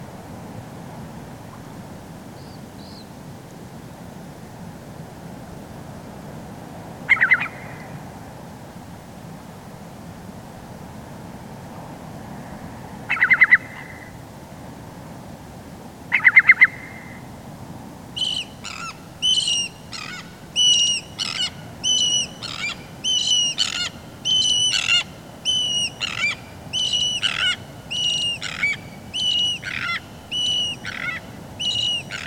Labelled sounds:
Sandwich Tern (Thalasseus sandvicensis)
- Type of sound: nocturnal flight call
- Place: Ireland (near Ballyvoge), Cork, County Cork, Ireland
- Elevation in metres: 50
- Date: 2021-08-08 03:00